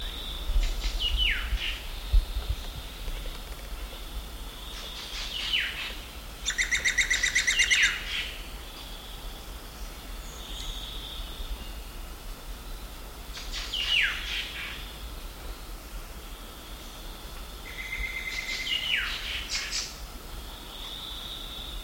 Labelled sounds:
Ashy Woodpecker (Mulleripicus fulvus)
- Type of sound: call
- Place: Sulawesi; Lore Lindu NP, on the road to Anaso, Indonesia
- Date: 2000-04-05